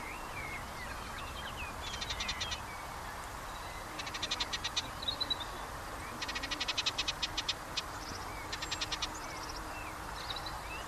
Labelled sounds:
Melodious Warbler (Hippolais polyglotta)
- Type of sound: alarm call